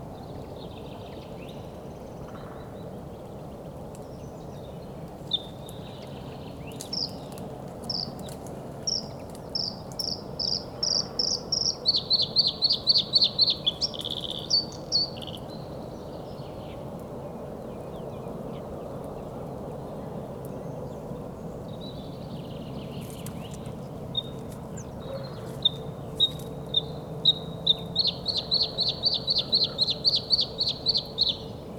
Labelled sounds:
Bluethroat (Luscinia svecica)
- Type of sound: song